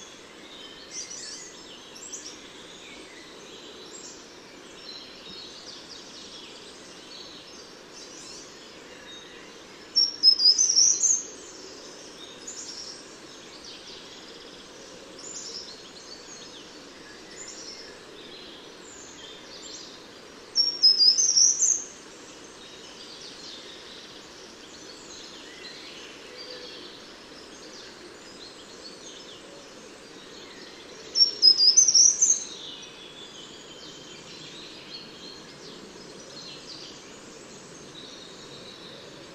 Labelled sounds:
Short-toed Treecreeper (Certhia brachydactyla)
- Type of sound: song